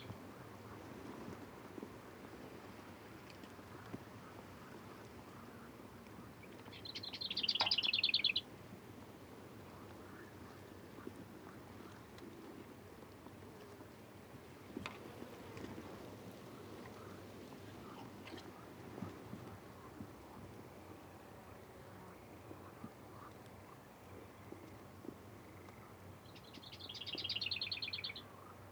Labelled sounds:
Lesser Whitethroat (Curruca curruca)
- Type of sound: song